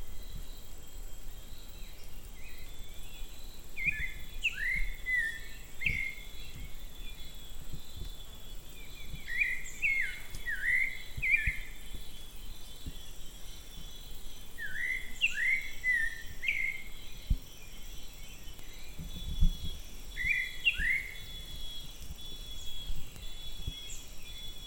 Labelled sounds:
Clay-colored Thrush (Turdus grayi)
- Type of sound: song